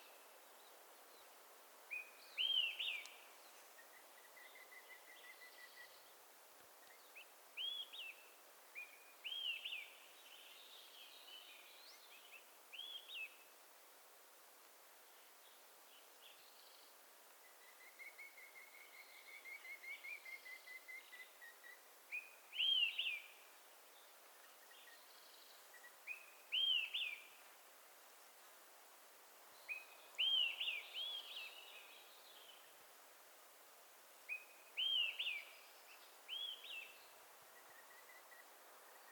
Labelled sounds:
Olive-sided Flycatcher (Contopus cooperi)